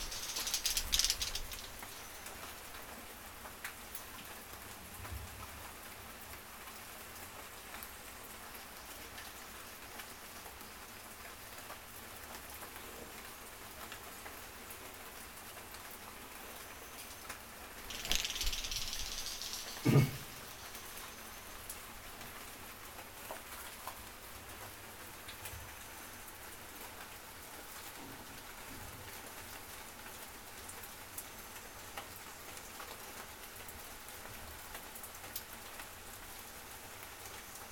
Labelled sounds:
Ameline Swiftlet (Aerodramus amelis)
- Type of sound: masl approx echo location